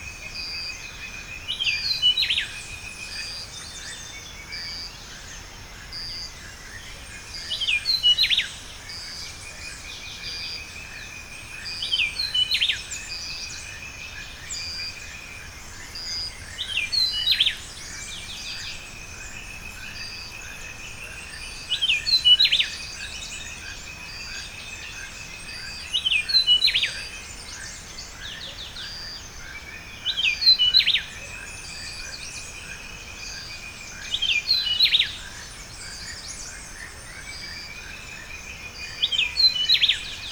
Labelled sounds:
Rufous-breasted Wren (Pheugopedius rutilus)
- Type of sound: song